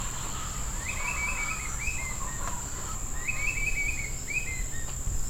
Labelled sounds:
Bright-rumped Attila (Attila spadiceus)
- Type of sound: call
- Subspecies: spadiceus
- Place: Tauramena, Casanare, Colombia
- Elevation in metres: 190
- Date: 2015-09-14 07:23